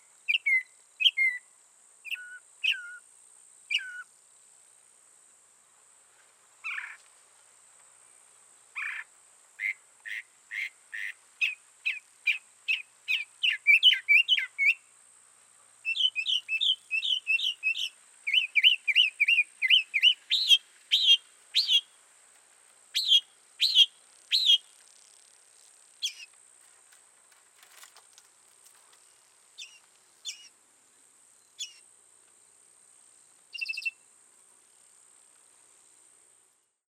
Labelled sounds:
Northern Mockingbird (Mimus polyglottos)
- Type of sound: song